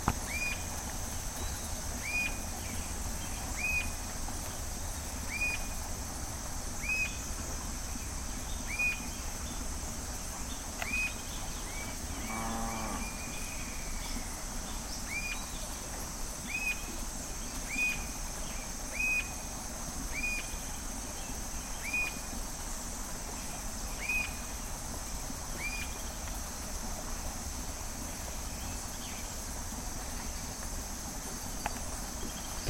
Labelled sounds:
Bluish-fronted Jacamar (Galbula cyanescens)
- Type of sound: song
- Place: Paquisha-Guayzimi Road, 5km south of Paquisha, Zamora-Chinchipe, Ecuador
- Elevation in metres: 850
- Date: 2014-02-04 08:00